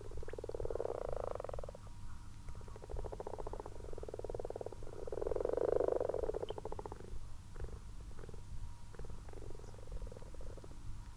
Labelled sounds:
Common Frog (Rana temporaria)
- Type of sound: advertisement call